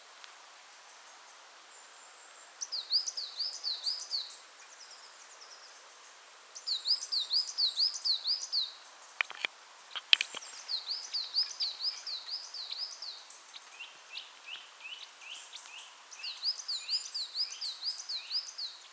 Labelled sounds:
Coal Tit (Periparus ater)
- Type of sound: song